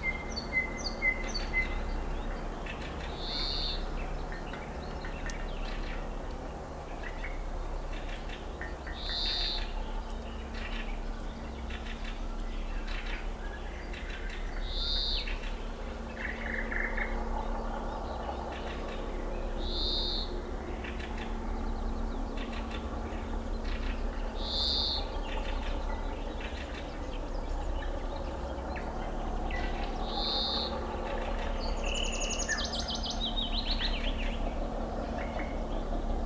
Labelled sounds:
European Greenfinch (Chloris chloris)